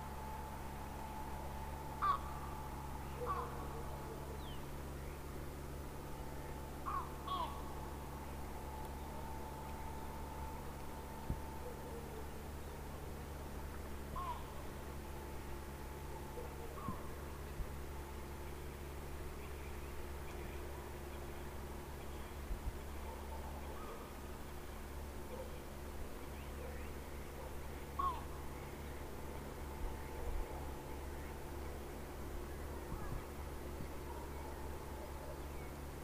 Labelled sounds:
Eurasian Bittern (Botaurus stellaris)
- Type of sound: nocturnal flight call